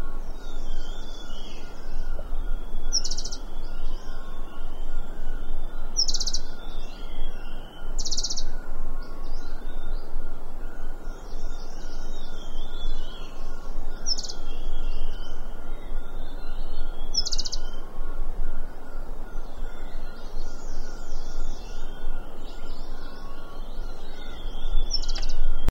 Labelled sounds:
Ultramarine Flycatcher (Ficedula superciliaris)
- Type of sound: song